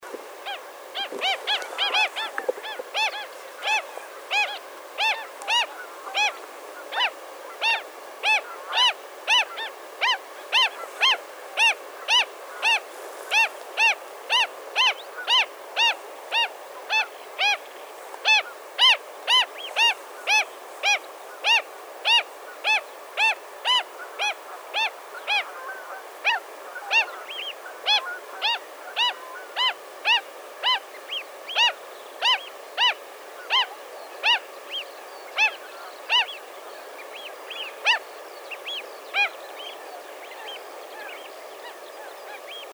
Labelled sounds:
Black Stilt (Himantopus novaezelandiae)
- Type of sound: call
- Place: Ben Ohau, Mackenzie District, Canterbury, New Zealand
- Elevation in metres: 500
- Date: 2015-11-16 17:30
- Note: Natural calls from one of a pair that were pure (in plumage, at least) as it foraged amid a set of artificial ponds. Probably response to a nearby vocal Himantopus leucocephalus